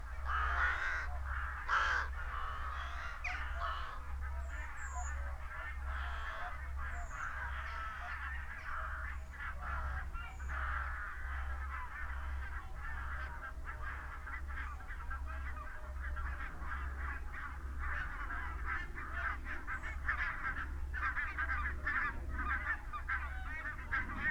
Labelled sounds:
Barnacle Goose (Branta leucopsis)
- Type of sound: call, flight call
- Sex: female, male
- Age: adult
- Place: Ruthwell, Dumfries and Galloway, Scotland, United Kingdom
- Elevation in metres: 10
- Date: 2022-01-29 08:30
- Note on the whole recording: Barnacle geese call ... xlr SASS on tripod to Zoom H5 ... unattended time edited from extended recording ... background noise